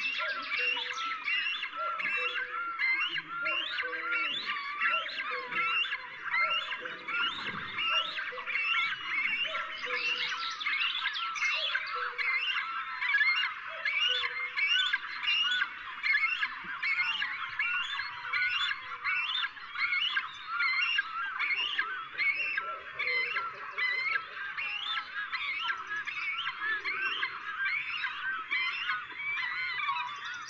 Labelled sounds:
Great Cormorant (Phalacrocorax carbo)